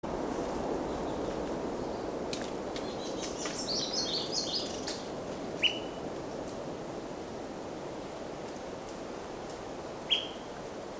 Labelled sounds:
Common Yellowthroat (Geothlypis trichas)
- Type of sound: song
- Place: Playa Hermosa, Guanacaste Province, Costa Rica
- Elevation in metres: 30
- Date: 2017-01-22 11:30